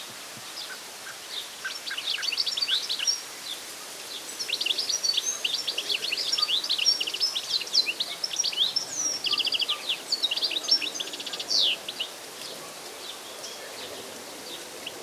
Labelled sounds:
European Goldfinch (Carduelis carduelis)
- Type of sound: song
- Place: Santa Maria (near Tavira), Tavira, Faro, Portugal
- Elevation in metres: 10
- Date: 2019-05-10 20:01